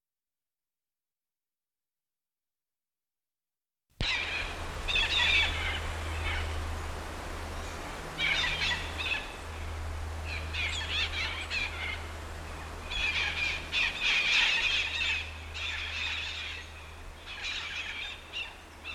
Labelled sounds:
Golden-plumed Parakeet (Leptosittaca branickii)
- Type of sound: call